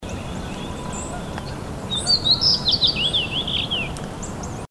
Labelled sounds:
Red Fox Sparrow (Passerella iliaca)
- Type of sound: song
- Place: Seven Islands Wildlife Refuge, Knoxville, Tennessee, United States
- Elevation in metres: 200
- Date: 2011-10-26